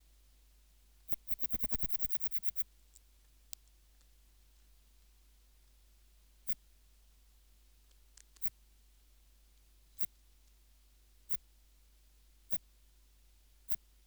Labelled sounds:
Sickle-bearing Bush-cricket (Phaneroptera falcata)